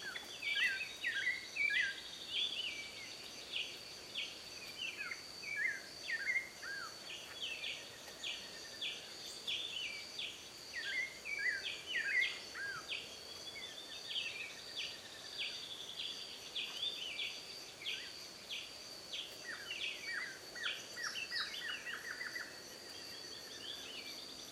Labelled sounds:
Spectacled Thrush (Turdus nudigenis)
- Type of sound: song
- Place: Foz do rio Sucupira, Porto Franco, Maranhão, Brazil
- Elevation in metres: 140
- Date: 2022-12-06 7:32